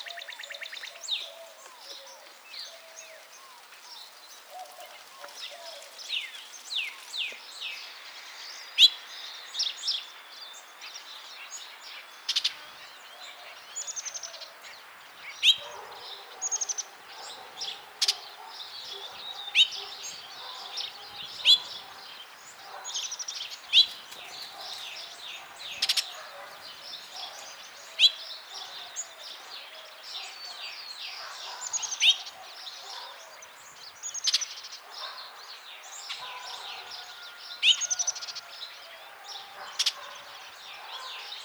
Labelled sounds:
Hooded Oriole (Icterus cucullatus)
- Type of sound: call